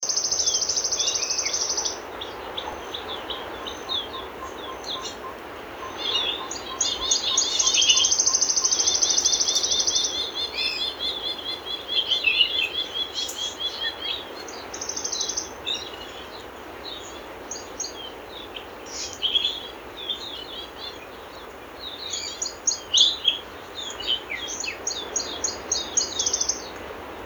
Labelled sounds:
Tawny-flanked Prinia (Prinia subflava)
- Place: Yellow Trail Nature Hike (near Blackburn), eThekwini Metropolitan Municipality, KwaZulu-Natal, South Africa
- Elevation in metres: 30
- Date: 2022-10-23 09:30